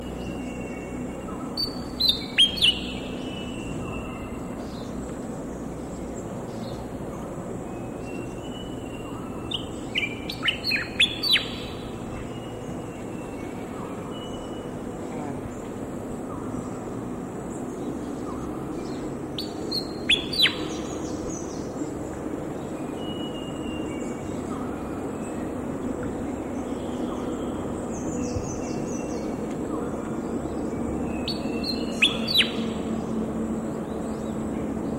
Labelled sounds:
Willie Wagtail (Rhipidura leucophrys)
- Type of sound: song
- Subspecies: melaleuca
- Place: Amamapare, Freeport, Papua, Indonesia
- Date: 2002-04-19 09:25